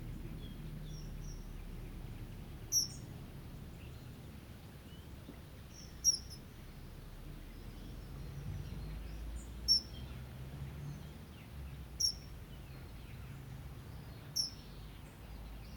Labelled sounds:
Dunnock (Prunella modularis)
- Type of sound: autumn-call, call
- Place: Oosterend Terschelling, Terschelling, Friesland, Netherlands
- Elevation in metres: 0
- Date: 2015-09-20 09:30